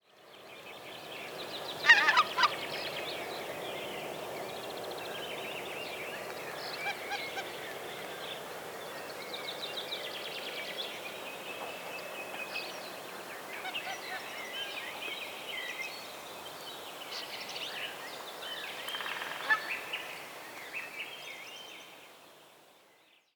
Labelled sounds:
Greater White-fronted Goose (Anser albifrons)
- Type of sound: flight call
- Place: Östersundom, Helsinki, Uusimaa, Finland
- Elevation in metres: 0
- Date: 2021-05-13 08:05